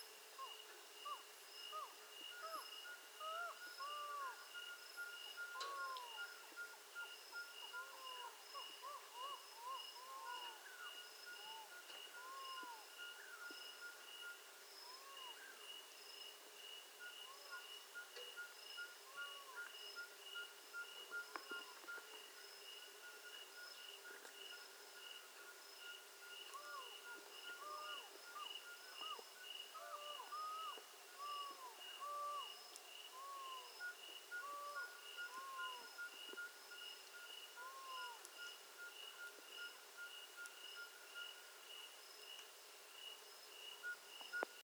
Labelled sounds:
Collared Forest Falcon (Micrastur semitorquatus)
- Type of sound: call